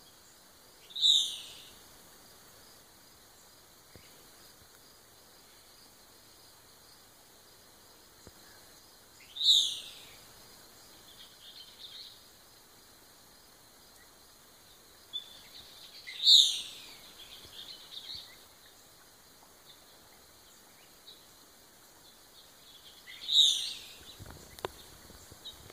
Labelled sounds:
Thick-billed Kingbird (Tyrannus crassirostris)
- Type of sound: call
- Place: Redrock, Grant County, New Mexico, United States
- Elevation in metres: 1200
- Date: 2016-07-16 07:00
- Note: Different call than TBKI's typical "upzip" call. Recording amplified